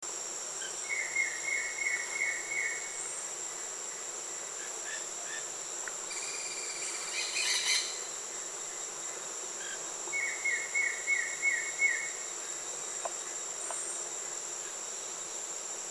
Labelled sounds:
Goeldi's Antbird (Percnostola goeldii)
- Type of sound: song
- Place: Purus River, Boca do Acre, State of Amazonas, Brazil
- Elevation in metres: 150
- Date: 2016-05-18 06:30
- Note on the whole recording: FCF01634 - Fonoteca Casa da Floresta